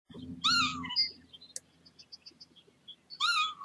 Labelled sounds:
Northern Lapwing (Vanellus vanellus)
- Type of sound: call
- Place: Brandenburg (near Tauche), Brandenburg, Germany
- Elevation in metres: 60
- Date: 2017-05-13 07:18